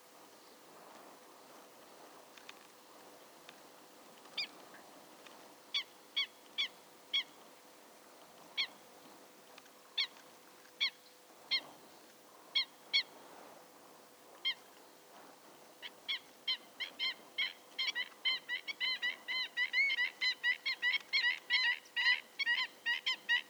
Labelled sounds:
Black-winged Stilt (Himantopus himantopus)
- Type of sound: nocturnal flight call